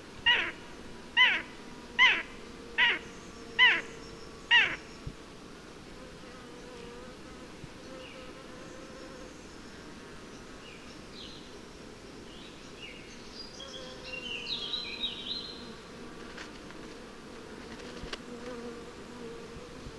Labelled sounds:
Eurasian Jay (Garrulus glandarius)
- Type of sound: call